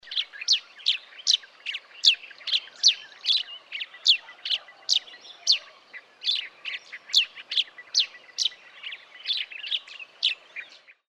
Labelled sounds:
Yellow-throated Sparrow (Gymnoris xanthocollis)
- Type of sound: song
- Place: Mysore-Ooty Rooad, The Nilgiris County, Tamil Nadu, India
- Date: 2017-04-19 6:30